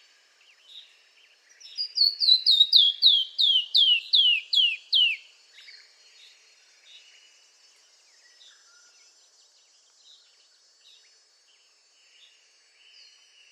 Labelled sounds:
Canyon Wren (Catherpes mexicanus)